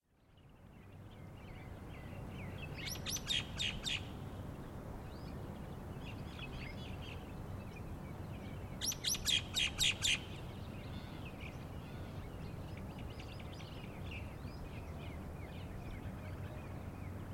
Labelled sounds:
Common Myna (Acridotheres tristis)
- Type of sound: song
- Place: Lulu Island, Abu Dhabi, United Arab Emirates
- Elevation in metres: 0
- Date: 2017-11-17 08:00
- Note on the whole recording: Bird flew into palm and then burst of song, given several times. Another nearby